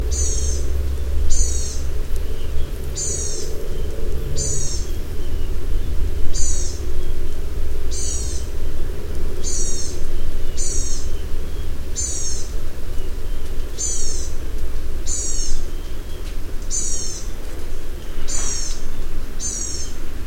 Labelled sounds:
Blue-grey Gnatcatcher (Polioptila caerulea)
- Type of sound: call
- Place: Ixhuatlan del Sureste, Veracruz, Mexico
- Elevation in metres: 30
- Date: 2013-09-08 16:00